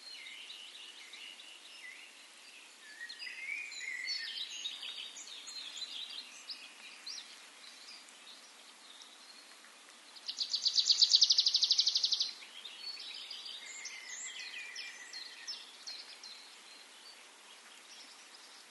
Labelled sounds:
Tree Pipit (Anthus trivialis)
- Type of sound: song